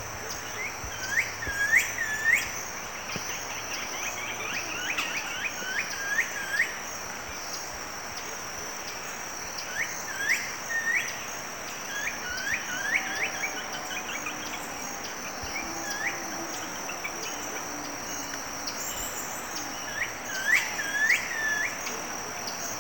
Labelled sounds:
Northern Barred Woodcreeper (Dendrocolaptes sanctithomae)
- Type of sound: song